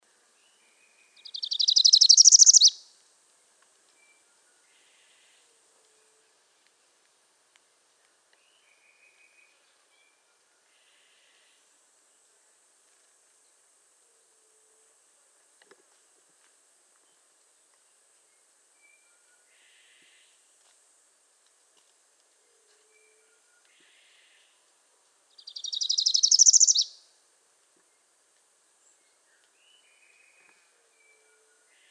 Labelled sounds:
Tropical Parula (Setophaga pitiayumi)
- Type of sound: song
- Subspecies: pulchra
- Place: Cañón Cieneguilla, Alamos, Sonora, MX, Mexico
- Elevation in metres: 400
- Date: 2018-07-22 09:25
- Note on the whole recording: intervals altered at 0:51 and 5:15